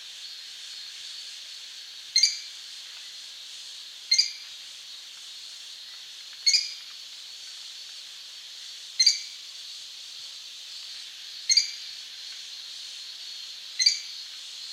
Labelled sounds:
White-bellied Tody-Tyrant (Hemitriccus griseipectus)